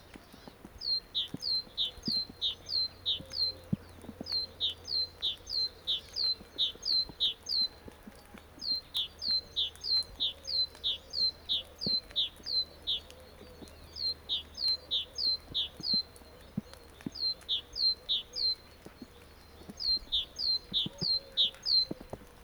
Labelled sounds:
Great Tit (Parus major)
- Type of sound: song
- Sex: male
- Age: adult
- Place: Arrondissement de Gap (near Chorges), Hautes-Alpes, Provence-Alpes-Côte d'Azur, France
- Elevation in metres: 1000
- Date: 2023-03-08 09:30
- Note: Chant assez lent. Bruit de la pluie